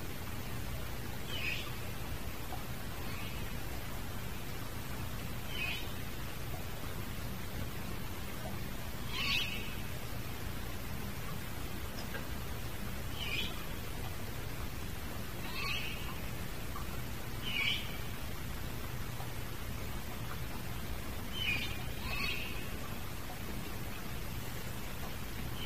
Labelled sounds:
Great Horned Owl (Bubo virginianus)
- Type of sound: call